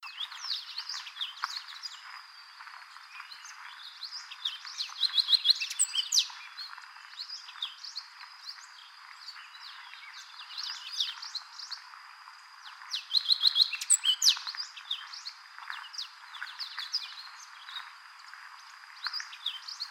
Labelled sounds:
Striped Pipit (Anthus lineiventris)
- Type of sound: song
- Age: adult
- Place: Masvingo, Masvingo Province, Zimbabwe
- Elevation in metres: 1100
- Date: 2019-12-09 08:30
- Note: Bird seen and heard singing back in response to call up from a tree in woodland with rocky outcrops nearby in mid summer. Background cicada and humming noise filtered slightly